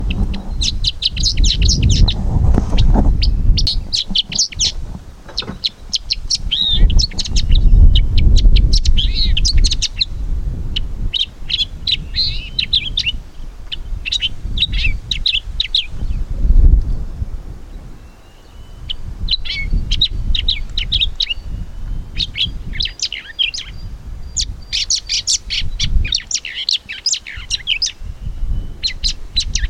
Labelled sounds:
Melodious Lark (Mirafra cheniana)
- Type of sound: mimicry/imitation, song
- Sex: male
- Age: adult
- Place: Helderfontein, Willows, Bloemfontein, Free State, South Africa
- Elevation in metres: 1400
- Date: 2022-01-23 09:30